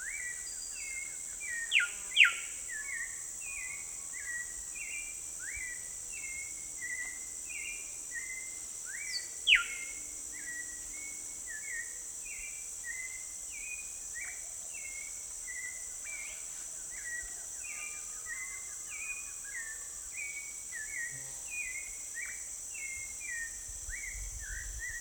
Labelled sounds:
Hauxwell's Thrush (Turdus hauxwelli)
- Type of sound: song